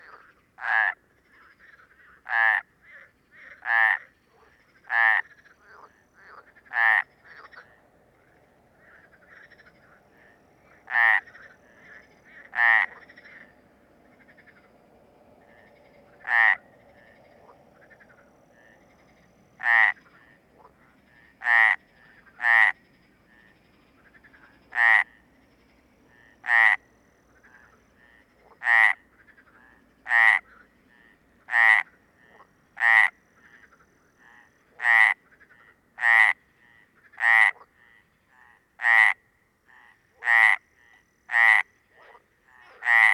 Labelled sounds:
Mediterranean Tree Frog (Hyla meridionalis)
- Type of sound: advertisement call
- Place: Saint-Marcel-Campes, Tarn, Occitanie, France
- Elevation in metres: 170
- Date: 2024-03-22 21:00
- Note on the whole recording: High-pass filtered. dc-r302 + xx + 2x vxlr pro